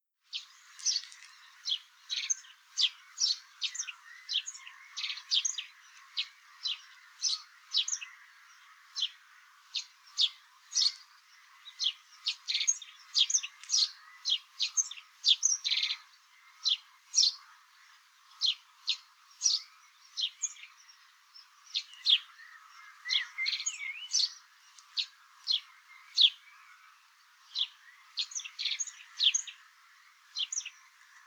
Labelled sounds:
Eurasian Tree Sparrow (Passer montanus)
- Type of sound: song
- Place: Westbroek, De Bilt, Utrecht, Netherlands
- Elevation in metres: 0
- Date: 2017-06-14 14:30